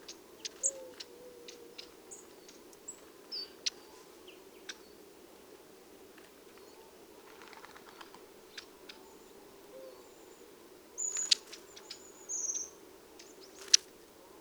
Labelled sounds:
Long-tailed Tit (Aegithalos caudatus)
- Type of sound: call